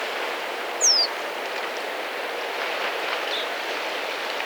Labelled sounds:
Common Reed Bunting (Emberiza schoeniclus)
- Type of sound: call
- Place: Rheindelta: Neuer Rhein Mündung, Hard, Vorarlberg, Austria
- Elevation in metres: 400
- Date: 2021-03-12 12:00
- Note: from recording unattended for a few minutes, windy